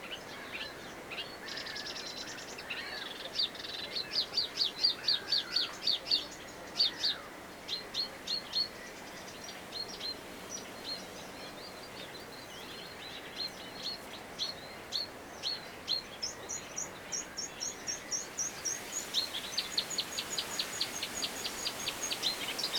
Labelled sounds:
Marsh Warbler (Acrocephalus palustris)
- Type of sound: song